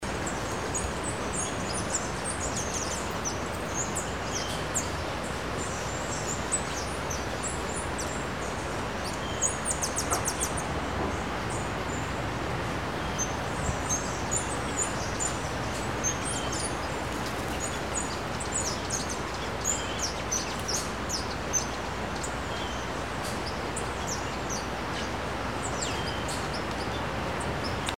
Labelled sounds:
Green-and-white Hummingbird (Elliotomyia viridicauda)
- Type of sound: call, song
- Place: Aguas Calientes, Cusco dept., Peru
- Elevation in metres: 2000
- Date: 2011-06-28 11:30
- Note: Natural vocalizations from unseen birds in subcanopy of trees over courtyard of Machu Picchu Pueblo Hotel. Only A. viridicaudas were confirmed to be present at the site that day, hence the ID here